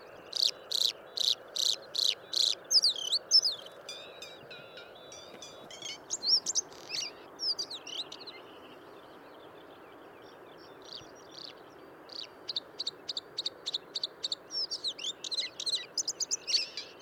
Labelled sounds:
Bluethroat (Luscinia svecica)
- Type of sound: song